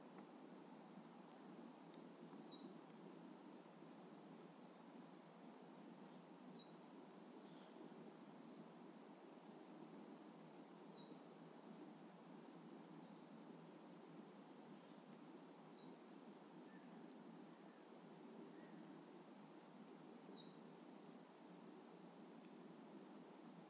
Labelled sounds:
Coal Tit (Periparus ater)
- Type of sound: call
- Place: Bobingen / Schwettinger -in Bayern, Germany
- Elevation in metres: 516
- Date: 2020-10-31